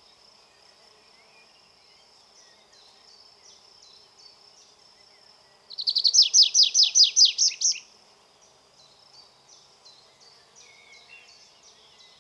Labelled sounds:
Tree Pipit (Anthus trivialis)
- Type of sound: song